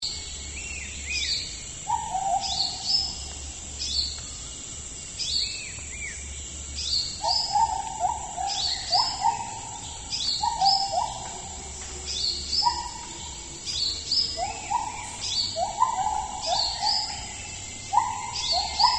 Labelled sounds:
Brown-throated Sunbird (Anthreptes malacensis)
- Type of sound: call, song
- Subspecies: connectens
- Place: Rainforest Discovery Centre, Sandakan, Sabah, Malaysia
- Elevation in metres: 50
- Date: 2016-01-29 09:30
- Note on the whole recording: the song of Bornean Gibbon in the background